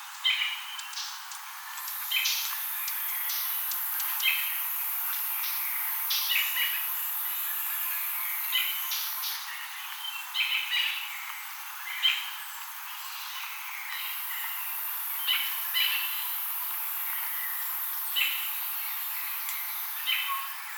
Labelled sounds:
Yellow-streaked Greenbul (Phyllastrephus flavostriatus)
- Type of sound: call
- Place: Vikongwa camp and general area, Ndundulu, Udzungwa Mts, Tanzania
- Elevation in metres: 1575
- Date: 2018-11-04 15:35